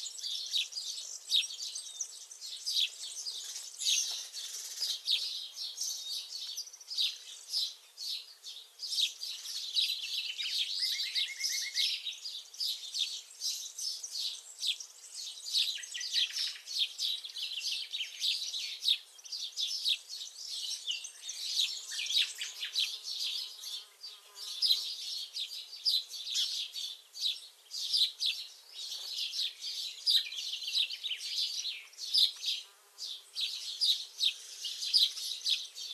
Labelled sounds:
House Sparrow (Passer domesticus)